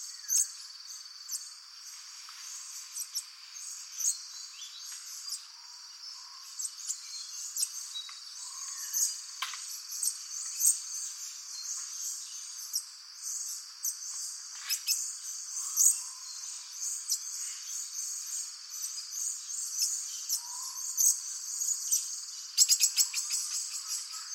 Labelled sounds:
Yellow-billed Lorikeet (Neopsittacus musschenbroekii)
- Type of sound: call